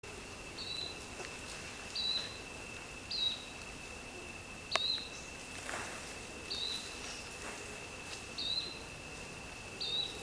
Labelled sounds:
Yellow-bellied Flycatcher (Empidonax flaviventris)
- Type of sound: call
- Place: Provincia de Guanacaste, Costa Rica
- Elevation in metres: 800
- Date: 2017-01-16 14:30